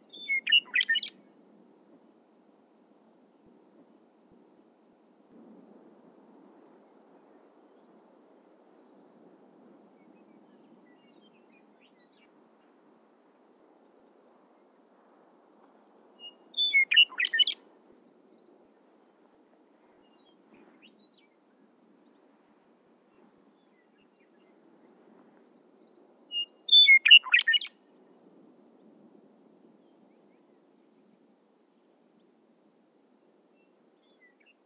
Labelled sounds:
Western Meadowlark (Sturnella neglecta)
- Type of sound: song